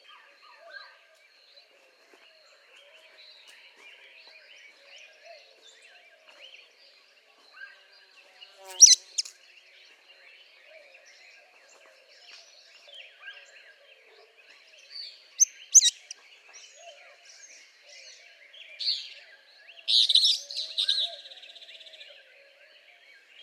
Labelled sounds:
Sulphur-bellied Flycatcher (Myiodynastes luteiventris)
- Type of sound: call